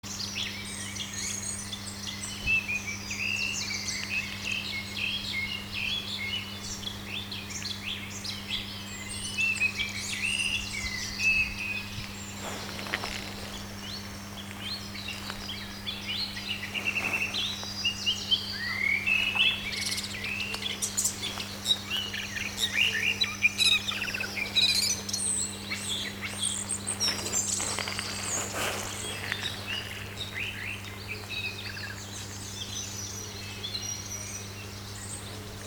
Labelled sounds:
White-throated Rock Thrush (Monticola gularis)
- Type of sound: call
- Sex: male
- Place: Gornyy Khutor, Chernigovskiy rayon, Primorskiy kray, Russian Federation
- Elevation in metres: 180
- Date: 2015-05-19 09:30